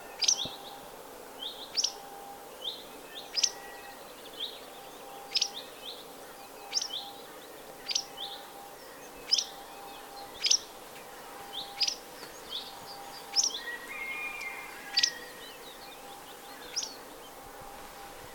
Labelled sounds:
White Wagtail (Motacilla alba)
- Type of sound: call
- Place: Sågdammen, Skultuna, Sweden
- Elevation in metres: 40
- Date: 2019-04-30 19:00